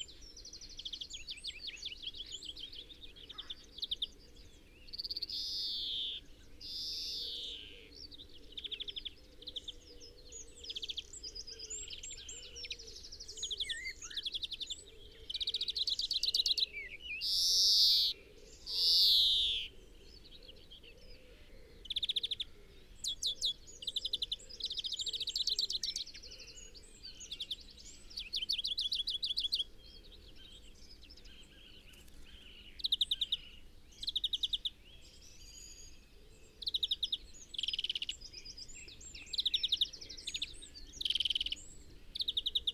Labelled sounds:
European Greenfinch (Chloris chloris)